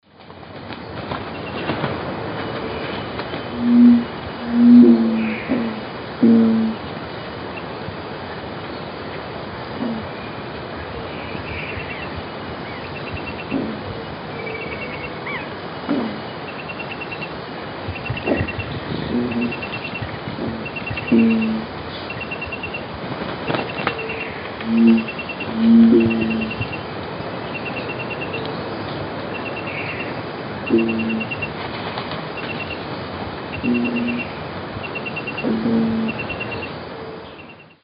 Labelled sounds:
Red-ruffed Fruitcrow (Pyroderus scutatus)
- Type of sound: song
- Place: Dos de Mayo, Misiones, Argentina
- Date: 1990-10-13